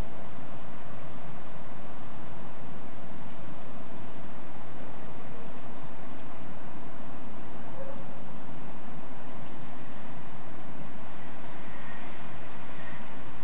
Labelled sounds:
Tawny Owl (Strix aluco)